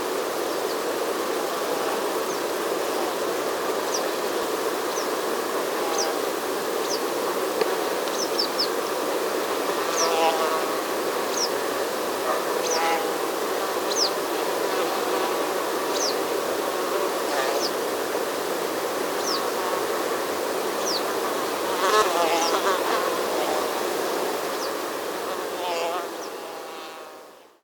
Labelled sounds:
Western Yellow Wagtail (Motacilla flava)
- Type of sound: flight call
- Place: Bonchurch Down (near Ventnor), Isle of Wight, England, United Kingdom
- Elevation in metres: 220
- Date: 2022-09-12 10:50